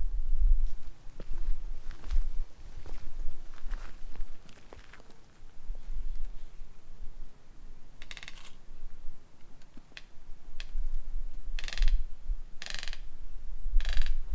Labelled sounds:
Black-billed Mountain Toucan (Andigena nigrirostris)
- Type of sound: call